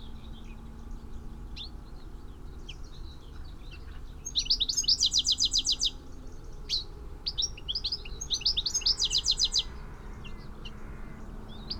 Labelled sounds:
European Goldfinch (Carduelis carduelis)